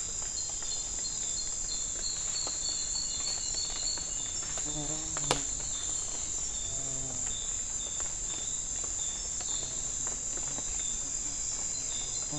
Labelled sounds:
Bar-bellied Woodcreeper (Hylexetastes stresemanni)
- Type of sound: song